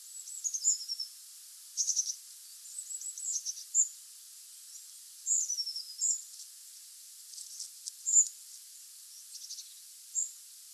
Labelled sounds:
Eurasian Wren (Troglodytes troglodytes)
- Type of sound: begging call